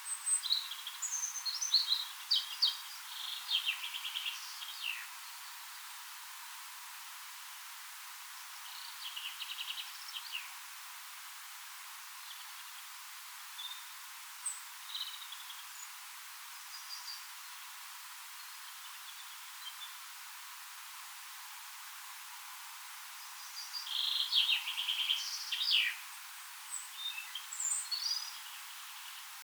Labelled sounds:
Common Chaffinch (Fringilla coelebs)
- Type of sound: song